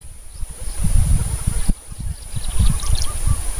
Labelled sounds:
Chilean Swallow (Tachycineta leucopyga)
- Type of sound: flight call
- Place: Wetland Batuco, Batuco, Región Metropolitana, Chile
- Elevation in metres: 500
- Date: 2007-04-26 10:25